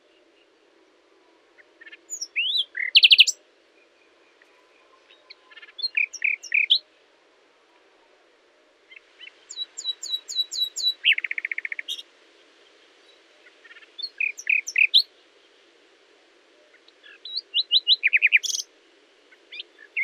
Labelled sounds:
Common Nightingale (Luscinia megarhynchos)
- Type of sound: song